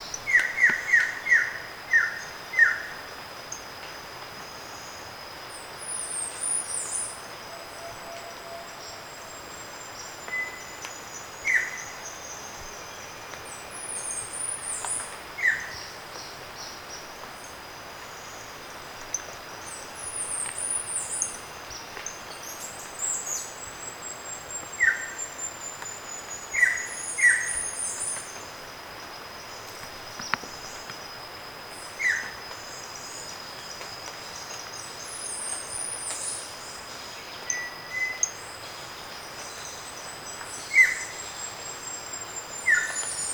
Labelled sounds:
Subtropical Cacique (Cacicus uropygialis)
- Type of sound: song
- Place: Reserva Natural río Ñambí, Vereda el Barro, Altaquer, Barbacoas, Nariño., Colombia
- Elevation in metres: 1300
- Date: 2014-01-28 07:03
- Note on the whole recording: Distance: 20 m to mic. ID accurancy: 50%. Habitat: Canopy of low montane rain forest. Code: NAMBI _1492. TASCAM DR 100 MKII with Sennheiser ME 66